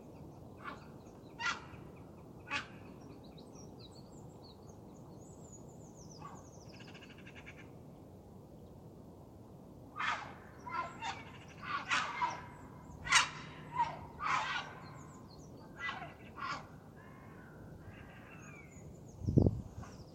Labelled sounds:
Grey Heron (Ardea cinerea)